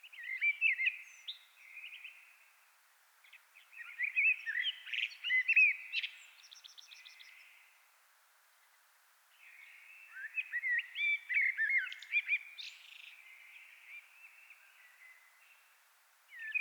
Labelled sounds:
Common Blackbird (Turdus merula)
- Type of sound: song